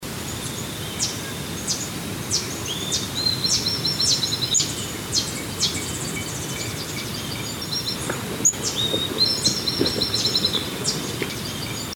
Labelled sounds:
Barred Becard (Pachyramphus versicolor)
- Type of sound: song
- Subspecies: versicolor
- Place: Napo: Cord. de los Guacamayos (1700-1800 m), Ecuador
- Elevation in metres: 1700
- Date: 1992-09-15 06:35